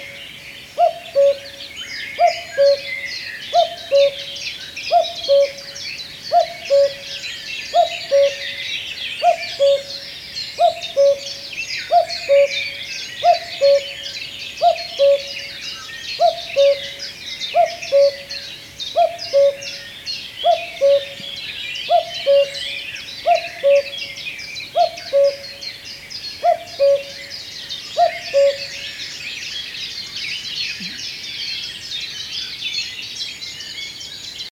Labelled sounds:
Common Cuckoo (Cuculus canorus)
- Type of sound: song